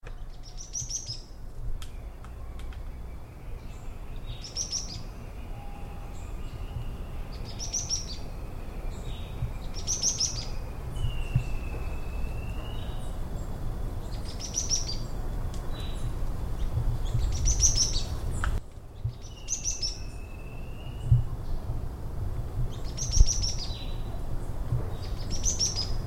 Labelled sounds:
Streaked Xenops (Xenops rutilans)
- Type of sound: song
- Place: Nova Veneza, Santa Catarina, Santa Catarina, Brazil
- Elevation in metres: 150
- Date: 2014-07-21 17:00